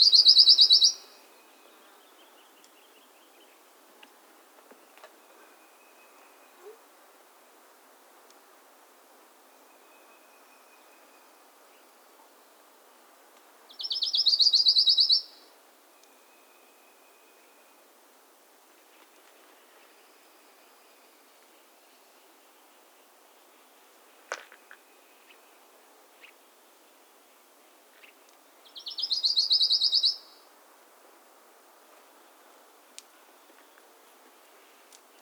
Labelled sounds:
Colima Warbler (Leiothlypis crissalis)
- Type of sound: song